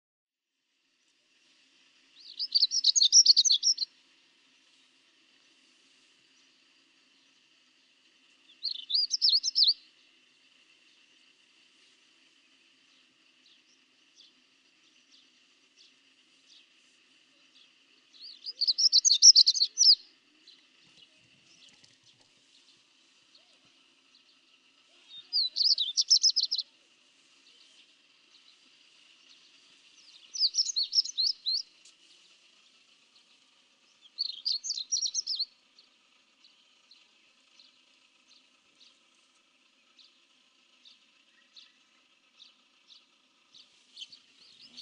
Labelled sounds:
Hodgson's Redstart (Phoenicurus hodgsoni)
- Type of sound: song
- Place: Monastery south of Lhasa, China
- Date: 2019-07-23 17:30